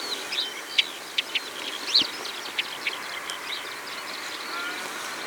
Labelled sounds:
Northern Wheatear (Oenanthe oenanthe)
- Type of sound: call
- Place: Tankhoy, Kabanskiy rayon, Buryatiya Republits, Russian Federation
- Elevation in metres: 480
- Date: 2019-06-22 19:00